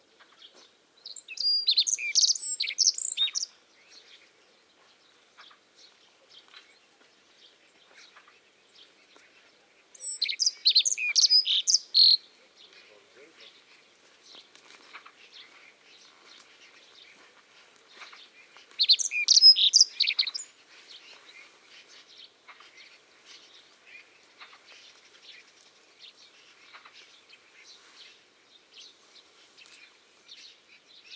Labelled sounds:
Black-faced Bunting (Emberiza spodocephala)
- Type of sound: song
- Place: Torma Lake, Buryatia, Russian Federation
- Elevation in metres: 550
- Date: 2019-06-24 10:30